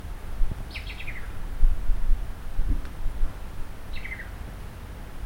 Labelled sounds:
Rwenzori Turaco (Gallirex johnstoni)
- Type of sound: call
- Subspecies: johnstoni
- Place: Rwenzori Mountains, Western Region, Uganda
- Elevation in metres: 3150
- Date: 2023-06-27 15:00